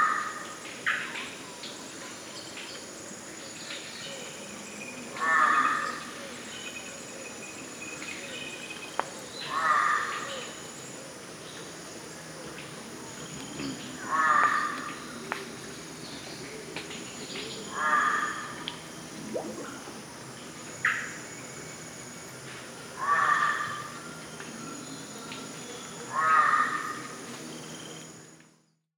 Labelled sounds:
Torresian Crow (Corvus orru)
- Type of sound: call